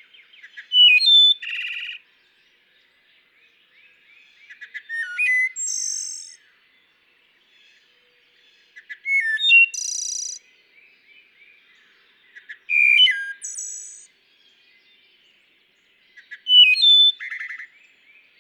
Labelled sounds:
Wood Thrush (Hylocichla mustelina)
- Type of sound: dawn song